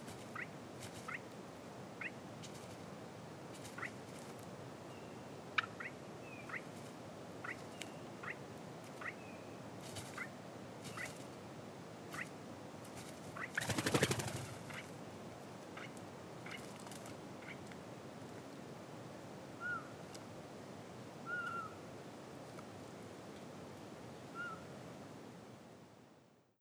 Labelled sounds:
Siberian Jay (Perisoreus infaustus)